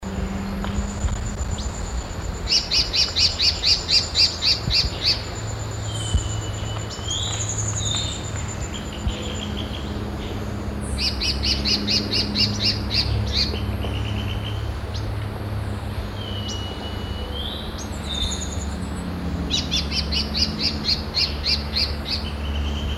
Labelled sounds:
Lesser Greenlet (Pachysylvia decurtata)
- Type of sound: alarm
- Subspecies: minor
- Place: AM Ecuador El Oro: Reserva Buenaventura 9 km WNW Piñas
- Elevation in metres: 600
- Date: 2003-03-28